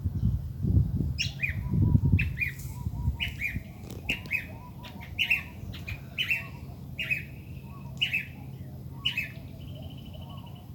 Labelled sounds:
White-gaped Honeyeater (Stomiopera unicolor)
- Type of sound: song
- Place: Nightcliff, Darwin Municipality, Northern Territory, Australia
- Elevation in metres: 10
- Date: 2024-04-04 08:13